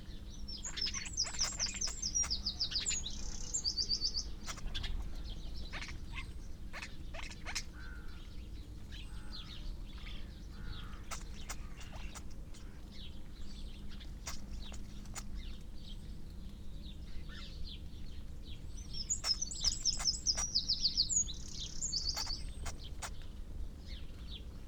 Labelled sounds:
Common Starling (Sturnus vulgaris)